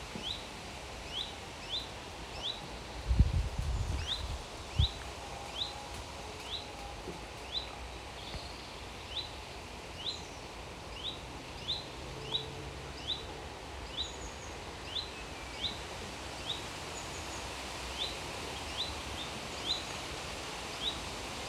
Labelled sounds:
Common Redstart (Phoenicurus phoenicurus)
- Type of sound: call